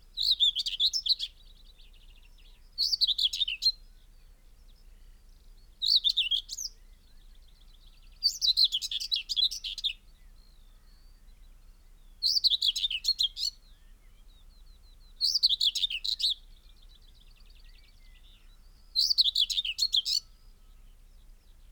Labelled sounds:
Common Whitethroat (Curruca communis)
- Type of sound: song